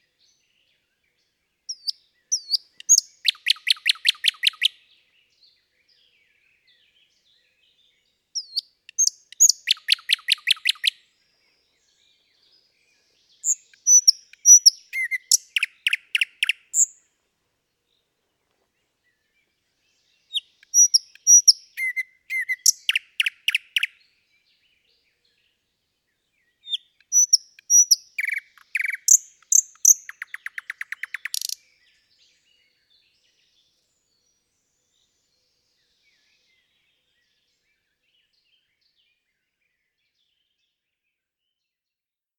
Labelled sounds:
Thrush Nightingale (Luscinia luscinia)
- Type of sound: song